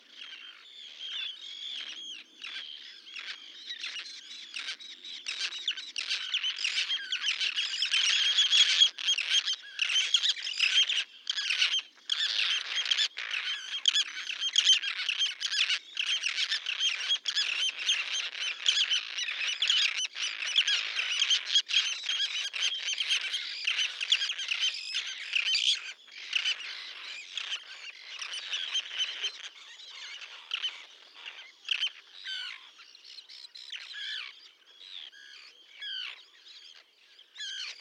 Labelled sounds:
Roseate Tern (Sterna dougallii)
- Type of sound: flight call
- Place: Carne, Wexford, County Wexford, Ireland
- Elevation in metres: 0
- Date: 2022-07-27 07:00